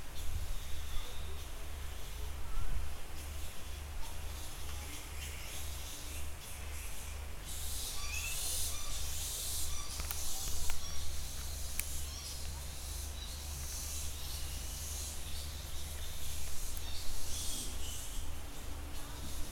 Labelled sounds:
Pied Imperial Pigeon (Ducula bicolor)
- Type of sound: call